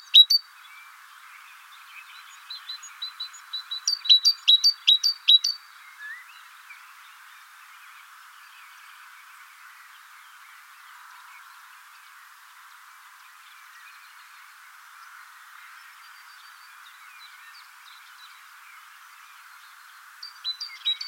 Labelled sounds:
Great Tit (Parus major)
- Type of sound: song